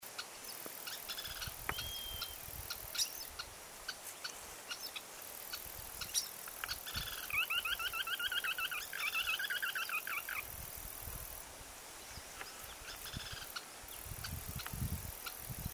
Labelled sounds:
Dark-breasted Spinetail (Synallaxis albigularis)
- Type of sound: call, song
- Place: Finca San Jorge, Morelia/Caquetá, Colombia
- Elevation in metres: 240
- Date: 2021-01-31 11:00